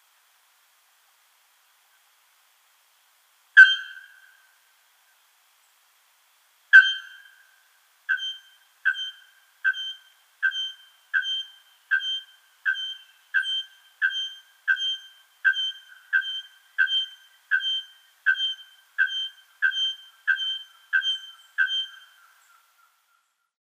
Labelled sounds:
Bare-throated Bellbird (Procnias nudicollis)
- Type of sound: song